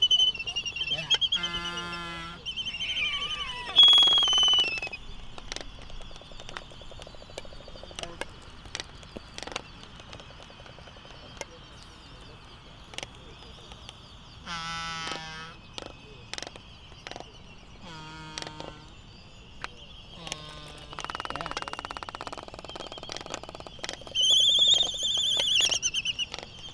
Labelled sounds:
Laysan Albatross (Phoebastria immutabilis)
- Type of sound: call
- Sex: female, male
- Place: Sand Island, Midway Atoll, United States
- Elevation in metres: 10
- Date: 2012-03-16 19:00
- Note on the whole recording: Laysan albatross soundscape ... not filtered ... pair of open lavalier mics ... pair dancing ... windblast ... voices ... traffic